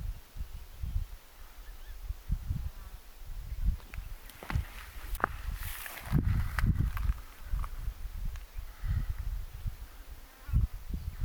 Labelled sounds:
African Rock Pipit (Anthus crenatus)
- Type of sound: song